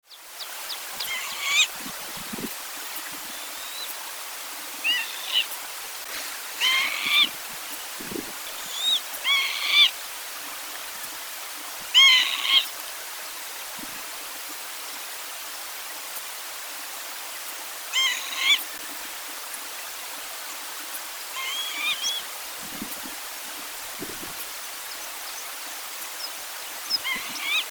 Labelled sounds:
Northern Lapwing (Vanellus vanellus)
- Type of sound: call
- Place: Between Bynack Burn and Glen Tilt, Scotland, United Kingdom
- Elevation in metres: 484
- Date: 2003-06-20 19:00